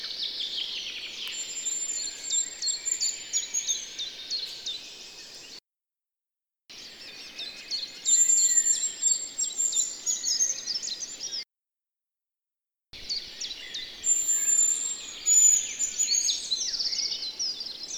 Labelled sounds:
Hazel Grouse (Tetrastes bonasia)
- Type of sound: song
- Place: Augustów Forest, Poland
- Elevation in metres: 140
- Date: 2014-04-26 08:00
- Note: Shortened intervals between vocalizations